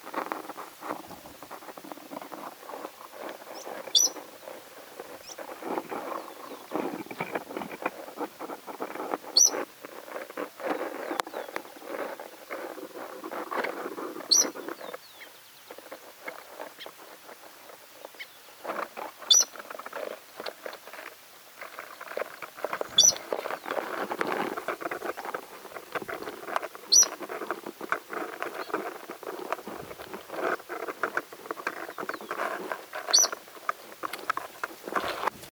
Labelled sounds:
Plumbeous Rail (Pardirallus sanguinolentus)